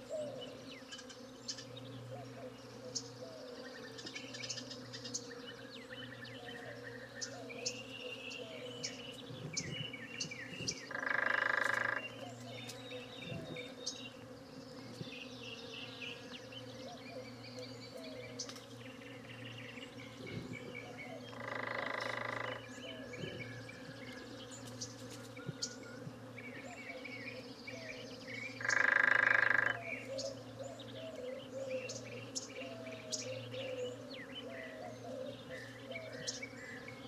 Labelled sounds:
Ladder-backed Woodpecker (Dryobates scalaris)
- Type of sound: drumming